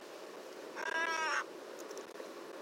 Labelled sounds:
Little Egret (Egretta garzetta)
- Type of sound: call
- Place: La janda, Barbate, Spain
- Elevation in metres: 100
- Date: 2017-09-23 10:30
- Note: Windy day, Zoom H5 and Telinga stereo